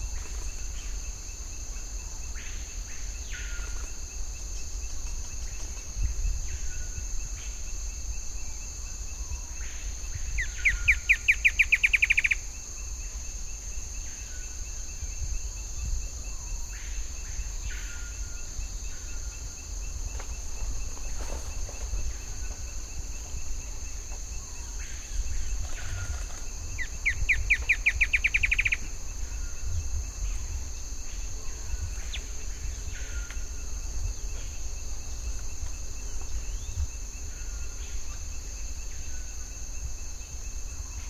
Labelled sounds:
Dugand's Antwren (Herpsilochmus dugandi)